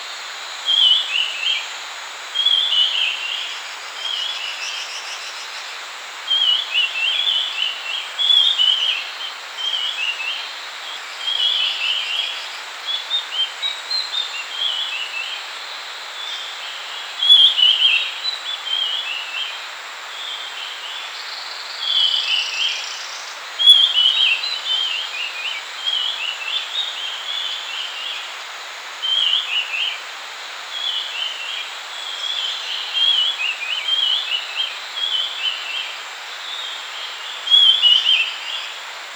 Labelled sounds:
Mountain Wren-Babbler (Gypsophila crassa)
- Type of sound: song
- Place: Mount Kinabalu, Jalan Kinabalu, Sabah, Malaysia
- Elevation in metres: 1800
- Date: 1982-11-09 15:00
- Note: Communal singing of several birds, on forest floor near rushing stream at 1800m